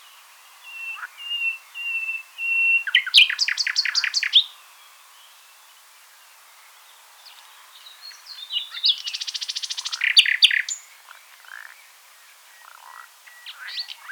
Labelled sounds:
Common Nightingale (Luscinia megarhynchos)
- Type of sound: song